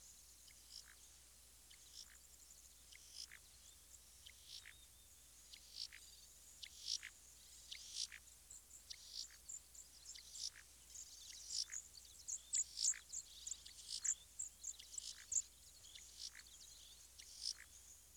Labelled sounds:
Croaking Cisticola (Cisticola natalensis)
- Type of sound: song